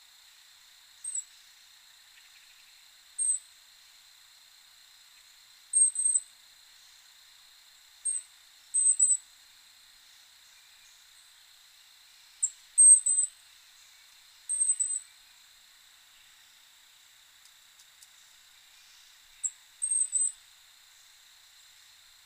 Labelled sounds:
Tufted Titmouse (Baeolophus bicolor)
- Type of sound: call